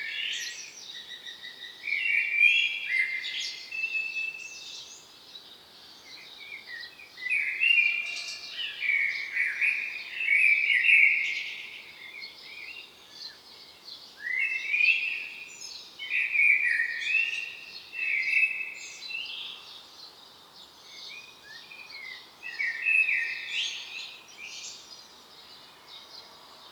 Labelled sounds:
Common Blackbird (Turdus merula)
- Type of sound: song